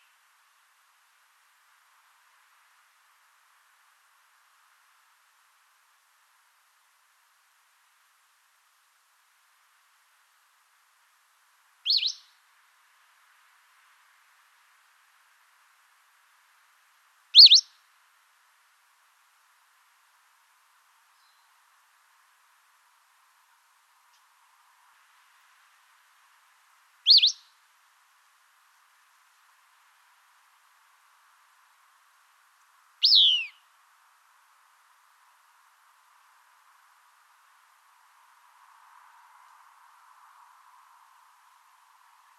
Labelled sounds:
Caribbean Elaenia (Elaenia martinica)
- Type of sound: call